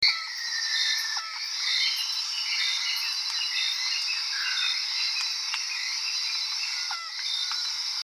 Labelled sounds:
Strong-billed Woodcreeper (Xiphocolaptes promeropirhynchus)
- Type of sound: song
- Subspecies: carajaensis
- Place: Parauapebas, Para, Brazil
- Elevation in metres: 240
- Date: 2012-02-04 09:30